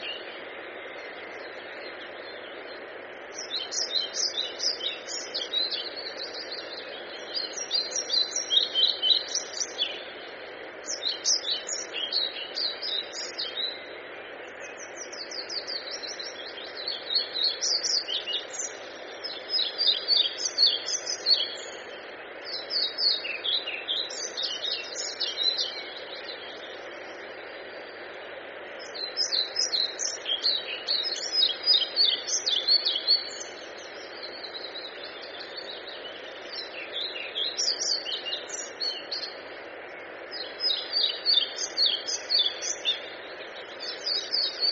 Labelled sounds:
European Pied Flycatcher (Ficedula hypoleuca)
- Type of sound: song